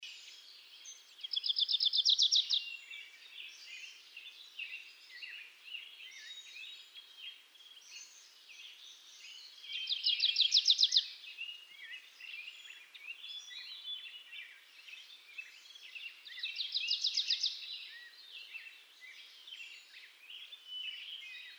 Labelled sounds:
Grace's Warbler (Setophaga graciae)
- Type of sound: song
- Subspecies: graciae
- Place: Rucker Canyon, Chiricahua Mountains, United States
- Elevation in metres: 1800
- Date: 2016-05-29 05:21
- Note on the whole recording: ID presumed; from the canopy; date in file name is incorrect, it was 29 May, not June